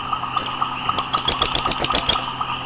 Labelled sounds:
Social Flycatcher (Myiozetetes similis)
- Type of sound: song
- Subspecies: similis
- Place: La Selva Lodge, Sucumbios/Napo, Ecuador
- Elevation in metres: 230
- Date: 1991-02-11
- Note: Frogs in background